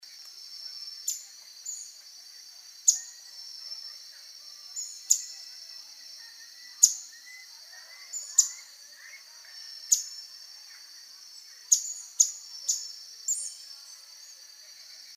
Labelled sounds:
Golden-crowned Warbler (Basileuterus culicivorus)
- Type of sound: call
- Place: Serra de Baturite, Ceará, Brazil
- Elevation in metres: 800
- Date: 2011-07-18